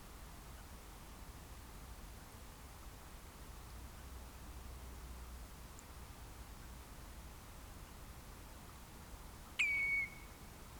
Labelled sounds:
Common Redshank (Tringa totanus)
- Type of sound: call